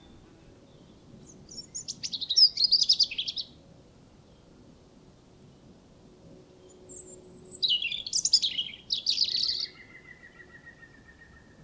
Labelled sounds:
European Robin (Erithacus rubecula)
- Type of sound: song
- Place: Geel, Antwerpen, Vlaanderen, Belgium
- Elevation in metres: 20
- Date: 2017-03-12 16:00